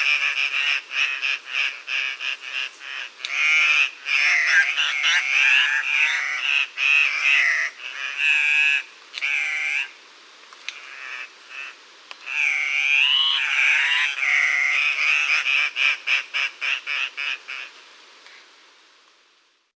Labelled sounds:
Andean Cock-of-the-rock (Rupicola peruvianus)
- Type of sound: song